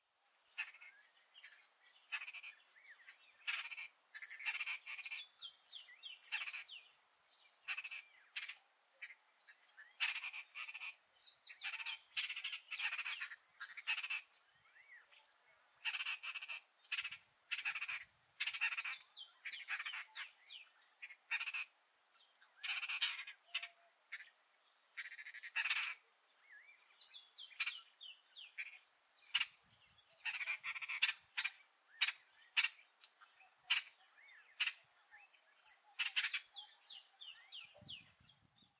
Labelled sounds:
Blackcap Babbler (Turdoides reinwardtii)
- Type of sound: call
- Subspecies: reinwardtii
- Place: Diembéring, Oussouye, Casamance, Senegal
- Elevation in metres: 5
- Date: 2016-10-15 10:30
- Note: At least 2-3 birds calling from low within a bush